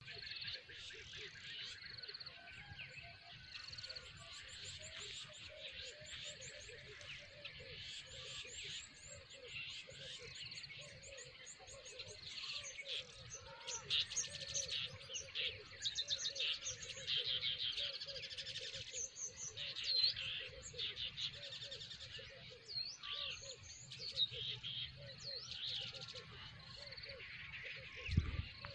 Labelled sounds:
White-bellied Tit (Melaniparus albiventris)
- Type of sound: begging call, call
- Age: adult, juvenile
- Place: Mandegee farm, oloitoktok, Kenya
- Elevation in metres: 1500
- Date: 2022-05-05 7:42
- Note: ypung bird begging for food then later an adult was calling nearby